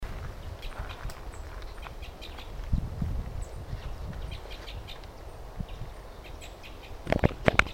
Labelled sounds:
Red Crossbill (Loxia curvirostra)
- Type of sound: call
- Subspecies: mesamericana
- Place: Camino Rus rus hacia Mábita, Gracias a Dios, Honduras
- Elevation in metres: 110
- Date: 2016-03-19 10:00